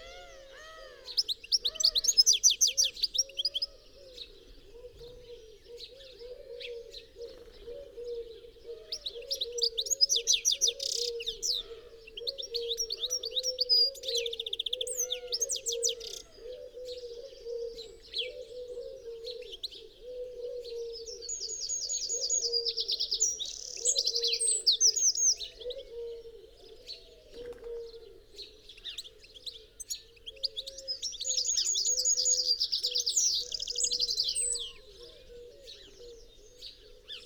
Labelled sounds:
European Goldfinch (Carduelis carduelis)
- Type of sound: song